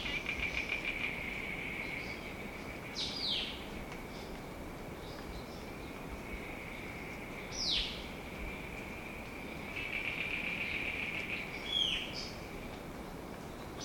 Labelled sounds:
White-capped Tanager (Sericossypha albocristata)